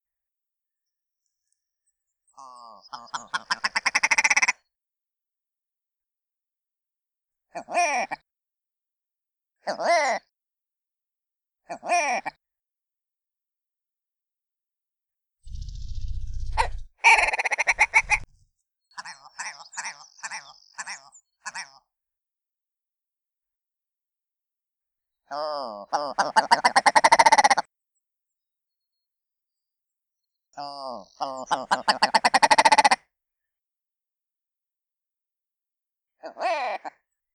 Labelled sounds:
Willow Ptarmigan (Lagopus lagopus)
- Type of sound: call, flight call, song
- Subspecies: alascensis
- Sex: male
- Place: Yukon, Unorganized, Yukon, Yukon Territory, Canada
- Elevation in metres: 1000
- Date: 2018-06-04 03:00